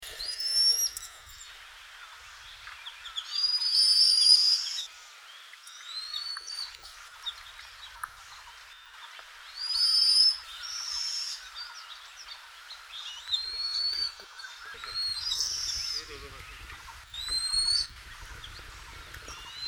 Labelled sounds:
White-throated Laughingthrush (Pterorhinus albogularis)
- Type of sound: call
- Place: Sattal, Nainital, Uttarakhand, India
- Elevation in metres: 1300
- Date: 2016-04-04 10:30